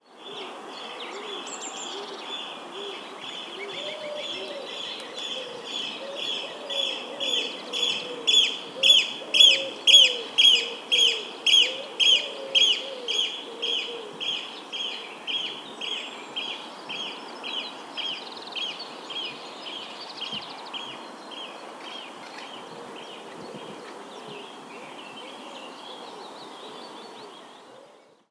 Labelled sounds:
Eurasian Oystercatcher (Haematopus ostralegus)
- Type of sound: flight call
- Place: Åhsbergska Hagen - Visby, Gotland, Sweden
- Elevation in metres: 10
- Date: 2019-05-16 06:48